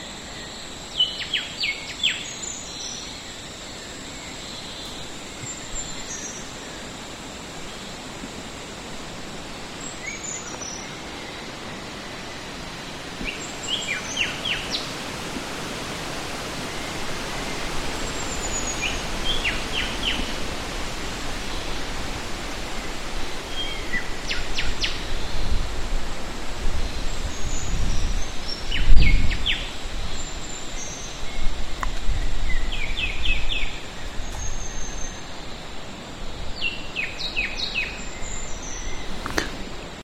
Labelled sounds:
Bornean Whistler (Pachycephala hypoxantha)
- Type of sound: song